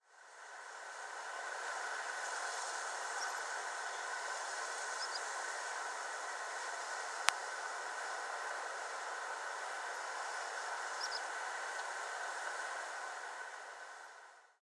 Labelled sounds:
Meadow Pipit (Anthus pratensis)
- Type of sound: nocturnal flight call
- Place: Landsort, Nynäshamn Municipality, Stockholms län, Sweden
- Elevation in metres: 10
- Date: 2021-10-16 05:30